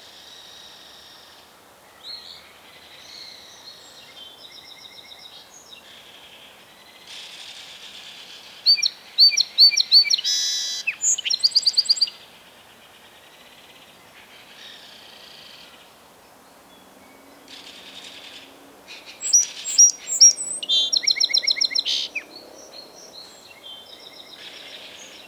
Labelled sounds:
Song Sparrow (Melospiza melodia)
- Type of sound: song